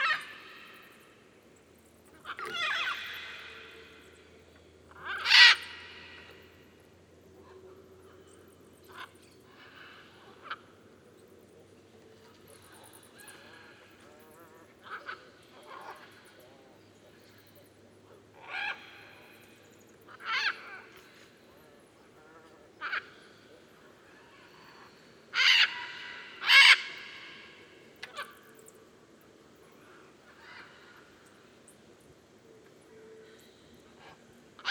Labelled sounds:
Red-and-green Macaw (Ara chloropterus)
- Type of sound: call
- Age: adult
- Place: Jardim, Mato Grosso do Sul, Brazil
- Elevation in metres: 320
- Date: 2023-11-18 08:00